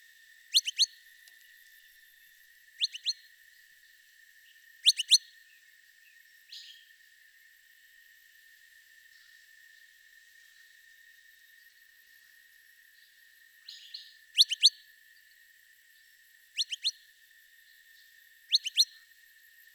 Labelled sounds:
Curve-billed Thrasher (Toxostoma curvirostre)
- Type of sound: call
- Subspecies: curvirostre
- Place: Oaxaca, San Augustin Etla, terreno de Golf, Mexico
- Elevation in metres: 1700
- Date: 2020-04-20 20:00